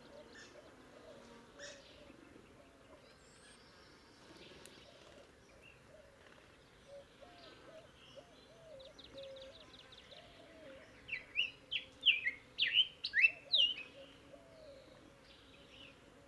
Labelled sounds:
Hepatic Tanager (Piranga hepatica)
- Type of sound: song